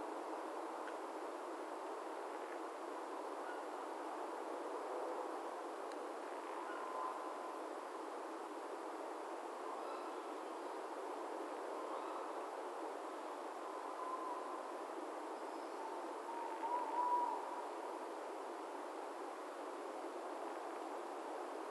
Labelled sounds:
Tawny Owl (Strix aluco)
- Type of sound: call